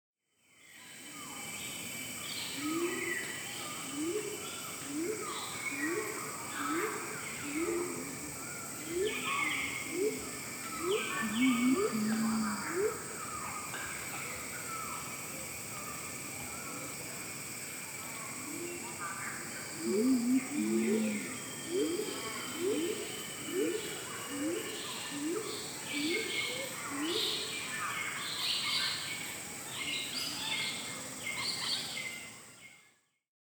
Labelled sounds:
Superb Fruit Dove (Ptilinopus superbus)
- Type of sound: song
- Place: near Malagufuk, Klasow Valley, Sorong, Papua Barat, Indonesia
- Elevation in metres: 100
- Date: 2019-08-19 08:00